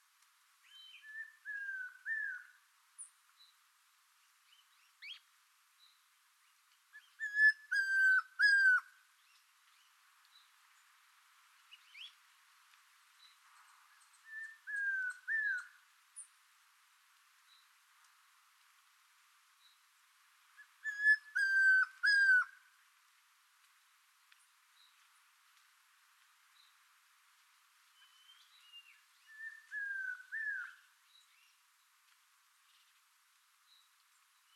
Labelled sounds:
Chestnut-crowned Antpitta (Grallaria ruficapilla)
- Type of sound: song